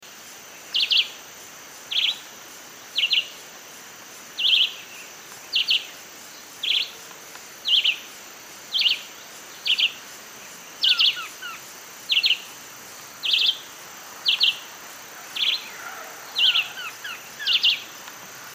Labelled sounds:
Chivi Vireo (Vireo chivi)
- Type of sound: song
- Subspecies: chivi
- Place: Viçosa, Minas Gerais, Brazil
- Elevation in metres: 800
- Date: 2011-09-14 15:30